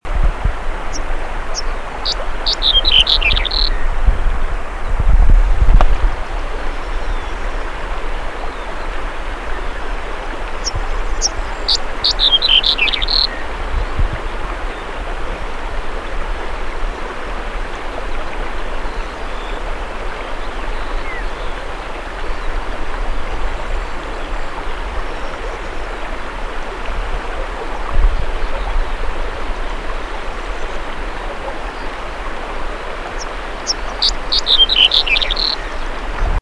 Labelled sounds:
Red-headed Bunting (Emberiza bruniceps)
- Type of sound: song
- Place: near Dzhabagly village, southern Kazakhstan province, Kazakhstan
- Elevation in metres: 1200
- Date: 2008-05-13